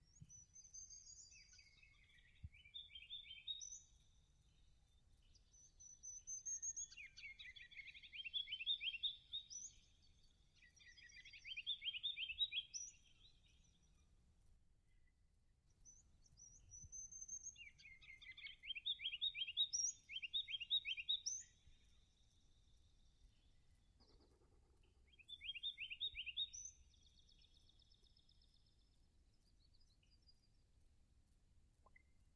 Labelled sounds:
Ruby-crowned Kinglet (Corthylio calendula)
- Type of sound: song
- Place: Watts Flats Wildlife Management Area, Harmony Township, (near Panama), Chautauqua County, New York, United States
- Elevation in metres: 440
- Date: 2019-04-25 08:30
- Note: Noise Reduction Used, amplified by 10db